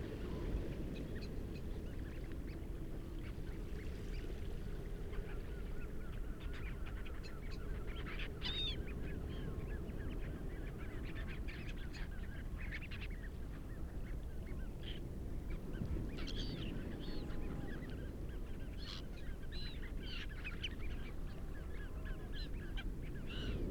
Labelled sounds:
Black-headed Gull (Chroicocephalus ridibundus)